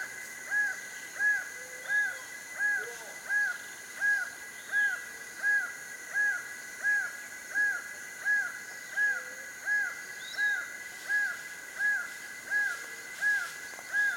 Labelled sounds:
Laughing Falcon (Herpetotheres cachinnans)
- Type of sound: song